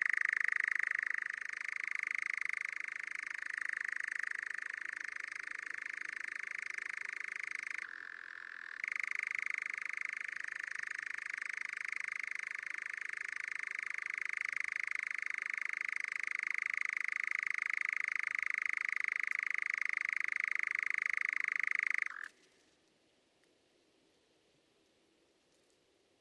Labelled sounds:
European Nightjar (Caprimulgus europaeus)
- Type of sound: song